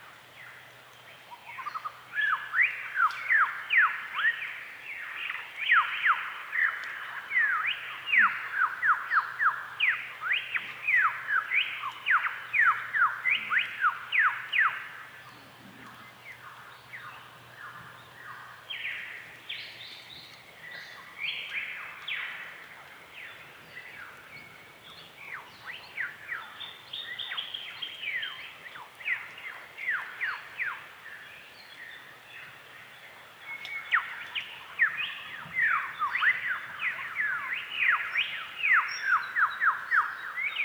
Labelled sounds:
Superb Lyrebird (Menura novaehollandiae)
- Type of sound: song